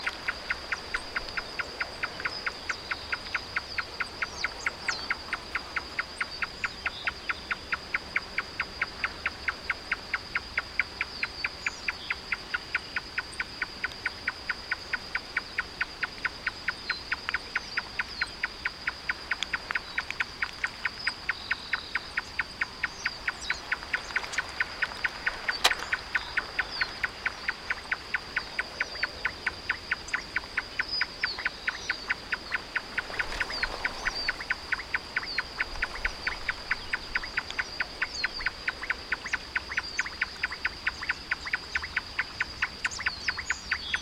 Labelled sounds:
Marsh Tapaculo (Scytalopus iraiensis)
- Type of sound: song
- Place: Vacaria, Vacaria, Rio Grande do Sul, Brazil
- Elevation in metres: 950
- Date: 2014-11-22 09:30